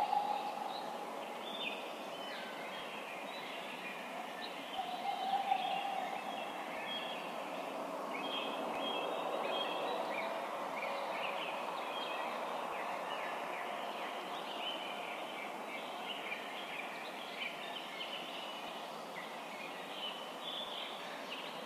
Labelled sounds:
Tawny Owl (Strix aluco)
- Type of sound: song